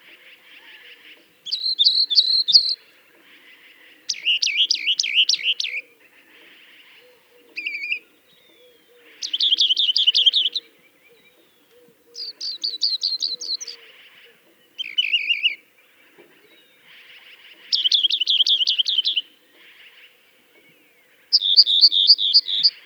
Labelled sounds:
Rock Wren (Salpinctes obsoletus)
- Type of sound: song